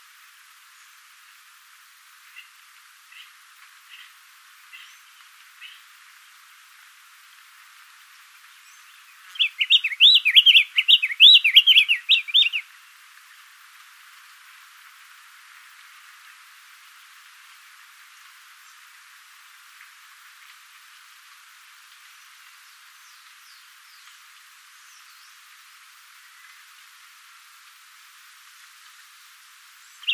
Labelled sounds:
Diademed Tanager (Stephanophorus diadematus)